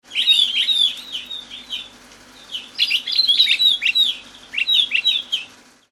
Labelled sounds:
Pine Grosbeak (Pinicola enucleator)
- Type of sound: call
- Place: Neljän Tuulen Tupa, Lapland, Finland
- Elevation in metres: 170
- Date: 2019-07-18 02:30
- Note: Normal call